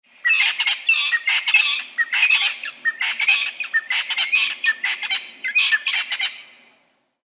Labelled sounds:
Natal Spurfowl (Pternistis natalensis)
- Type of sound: song
- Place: Mjejane Private Game Reserve, Hectorspruit, Mpumalanga, South Africa
- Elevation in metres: 220
- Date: 2016-06-18 18:00
- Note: A brief "song" at dusk by two birds - other family parties in the distance answered